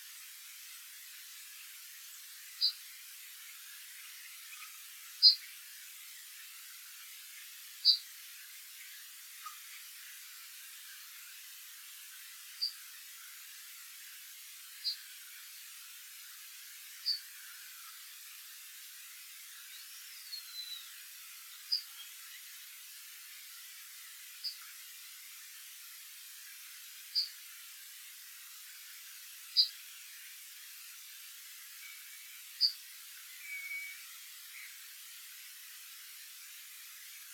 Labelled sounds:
Yellowhammer (Emberiza citrinella)
- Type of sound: call